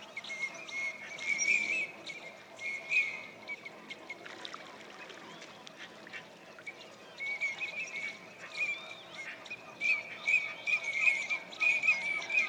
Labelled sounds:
Eurasian Teal (Anas crecca)